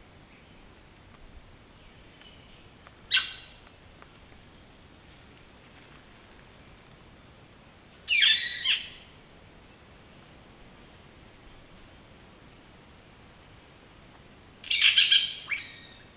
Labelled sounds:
Tooth-billed Bowerbird (Scenopoeetes dentirostris)
- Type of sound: song